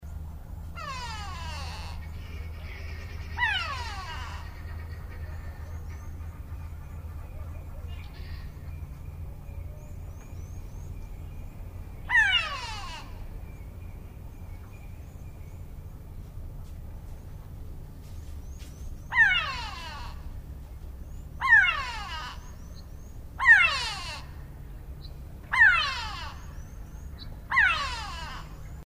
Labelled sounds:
Grey Go-away-bird (Crinifer concolor)
- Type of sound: call
- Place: Hoedspruit, South Africa
- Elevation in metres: 512
- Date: 2008-10-05 08:00